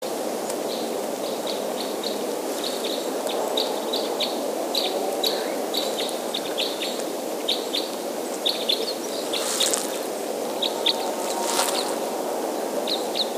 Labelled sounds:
Red Crossbill (Loxia curvirostra)
- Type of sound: call
- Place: Ciegielnia Lewicaka, Mława County, Masovian Voivodeship, Poland
- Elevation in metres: 160
- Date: 2014-01-14 13:00
- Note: in the flock about 30 birds